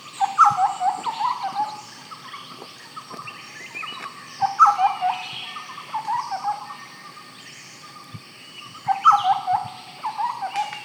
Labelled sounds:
Large Scimitar Babbler (Erythrogenys hypoleucos)
- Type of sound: song